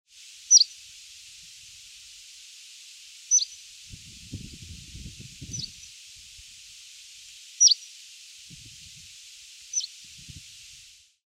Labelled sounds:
Canary Islands Chiffchaff (Phylloscopus canariensis)
- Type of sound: call
- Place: Isla de la Palma (near El Paso), Santa Cruz de Tenerife, Canarias, Spain
- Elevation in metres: 2300
- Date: 2012-12-12 12:00